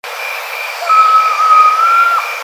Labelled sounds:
Sumatran Ground Cuckoo (Carpococcyx viridis)
- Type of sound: song
- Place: Way Titias, Bukit Barisan Selatan NP, Lampung, Sumatra, Indonesia
- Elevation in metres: 1000
- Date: 2009-07-01